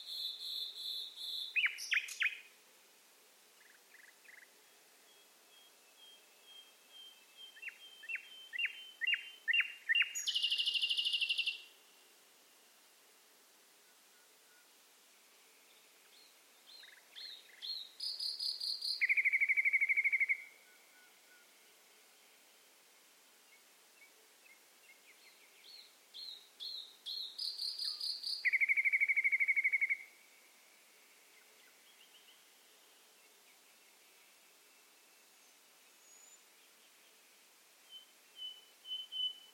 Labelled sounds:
Common Nightingale (Luscinia megarhynchos)
- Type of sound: song